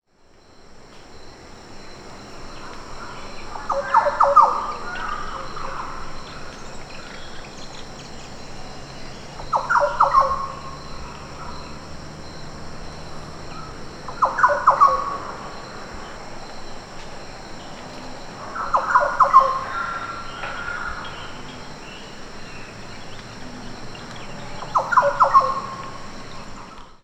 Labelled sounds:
Black Butcherbird (Melloria quoyi)
- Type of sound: song
- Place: MacAlister Range, Cairns Regional, Queensland, Australia
- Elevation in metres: 90
- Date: 2012-09-13 07:30